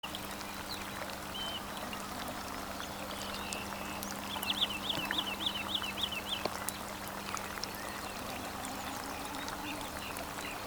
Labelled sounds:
Wood Sandpiper (Tringa glareola)
- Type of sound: song
- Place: Petropavlovo, Kilemarskiy Rayon, Respublika Mariy El, Russian Federation
- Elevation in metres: 90
- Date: 2019-05-05 06:30